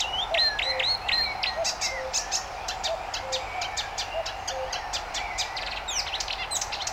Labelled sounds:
Marsh Warbler (Acrocephalus palustris)
- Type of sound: song
- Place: Bavent, Calvados, Normandie, France
- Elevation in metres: 10
- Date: 2021-05-19 08:00